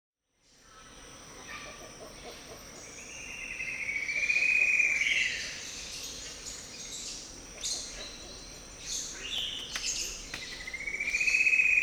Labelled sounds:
Yellow-billed Kingfisher (Syma torotoro)
- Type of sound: song
- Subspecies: torotoro
- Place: near Malagufuk, Klasow Valley, Sorong, Papua Barat, Indonesia
- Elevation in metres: 100
- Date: 2019-08-19 16:00